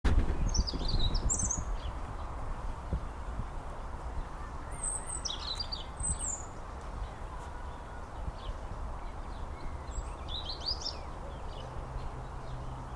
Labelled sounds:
European Robin (Erithacus rubecula)
- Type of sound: song
- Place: parque del alamillo, sevilla, andalucía, Spain
- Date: 2014-11-10